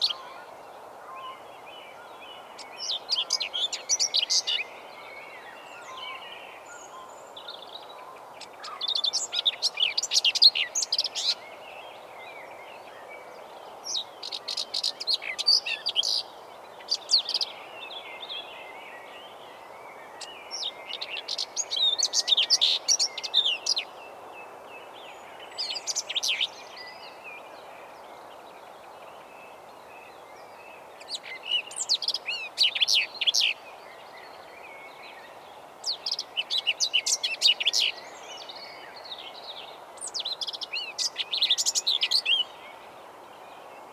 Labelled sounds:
Common Whitethroat (Curruca communis)